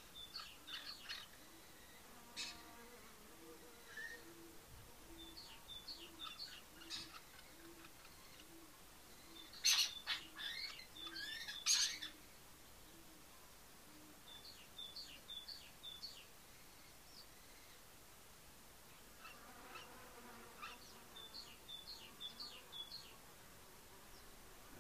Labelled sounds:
Lesser Kestrel (Falco naumanni)